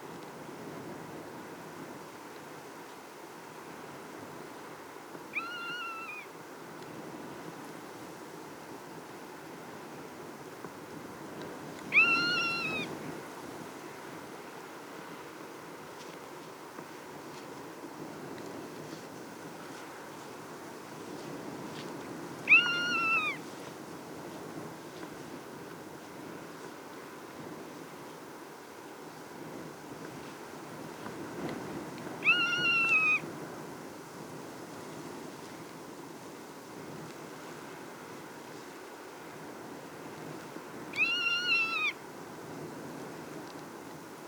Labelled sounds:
Rough-legged Buzzard (Buteo lagopus)
- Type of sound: call